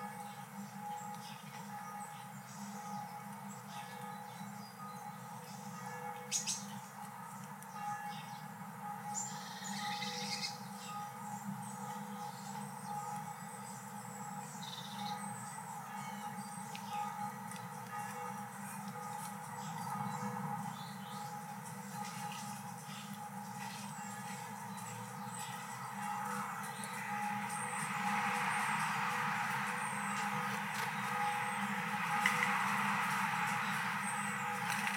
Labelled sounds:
Great Tit (Parus major)